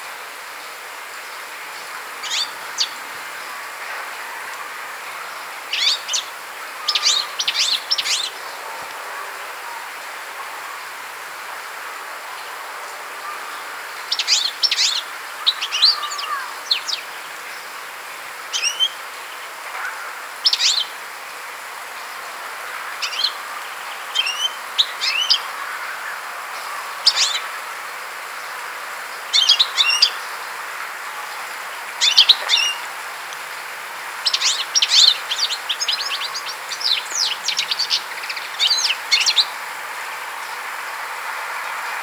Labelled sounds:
European Goldfinch (Carduelis carduelis)